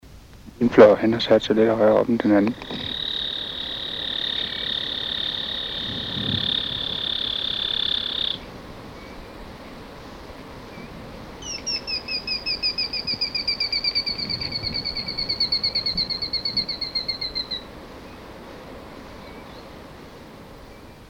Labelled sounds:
Paramo Tapaculo (Scytalopus opacus)
- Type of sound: duet, song
- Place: Napo: Papallacta Pass, Ecuador
- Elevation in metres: 3900
- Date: 1983-10-14